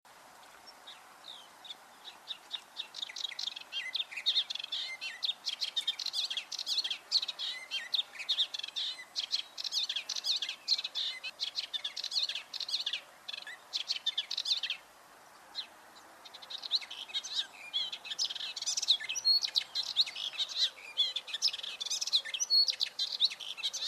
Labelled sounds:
Melodious Warbler (Hippolais polyglotta)
- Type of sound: song
- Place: Sete Fontes, São Victor (near Braga) Braga, Portugal
- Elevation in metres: 220
- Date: 2020-05-18 11:31